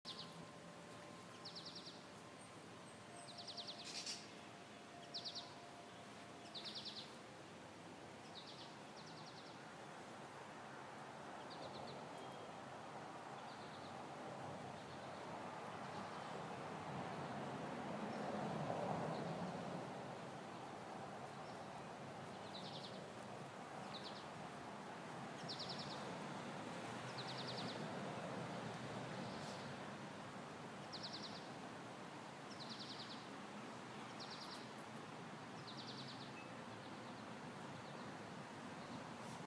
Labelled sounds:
American Goldfinch (Spinus tristis)
- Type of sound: song
- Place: Yorktown (near Yorktown Heights), Westchester County, New York, United States
- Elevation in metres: 130
- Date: 2014-07-10 14:30
- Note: Display flight of two males in suburban area